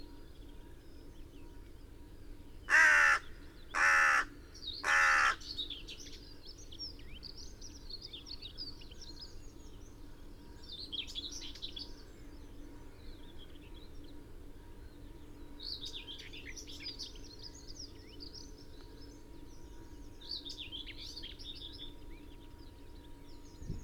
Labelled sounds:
Carrion Crow (Corvus corone)
- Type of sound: call
- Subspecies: corone
- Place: Ryedale District, (near Helperthorpe), North Yorkshire, England, United Kingdom
- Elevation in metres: 80
- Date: 2019-06-05 04:59